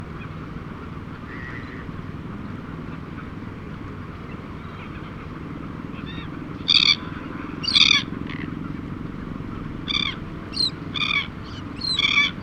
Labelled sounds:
Greater Crested Tern (Thalasseus bergii)
- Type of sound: flight call
- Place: Tiswadi, North Goa, Goa, India
- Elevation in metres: 0
- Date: 2016-12-16 07:30